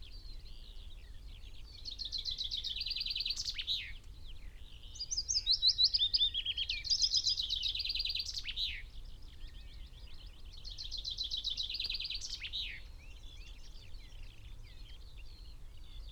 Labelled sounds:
Willow Warbler (Phylloscopus trochilus)
- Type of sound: song